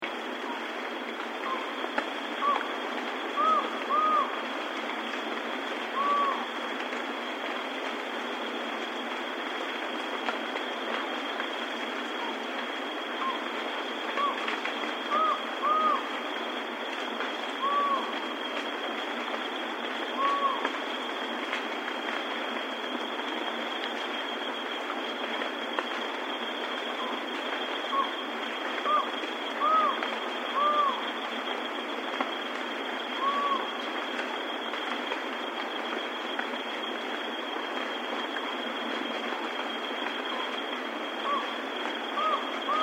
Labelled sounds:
Collared Forest Falcon (Micrastur semitorquatus)
- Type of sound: song
- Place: La Yunga; on road Vallegrande - Masicurí, Santa Cruz, Bolivia
- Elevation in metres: 1450
- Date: 1996-05-25 6:12
- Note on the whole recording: At 1200 m